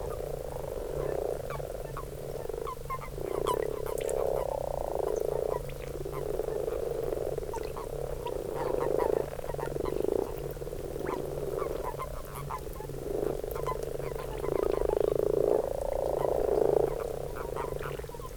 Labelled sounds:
Common Frog (Rana temporaria)
- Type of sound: advertisement call